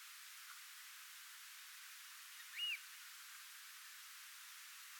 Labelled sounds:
Eurasian Oystercatcher (Haematopus ostralegus)
- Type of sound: flight call, nocturnal flight call
- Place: Tombeek Kerkstraat (near Overijse), Vlaams-Brabant, Vlaanderen, Belgium
- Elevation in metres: 50
- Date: 2021-07-30 02:00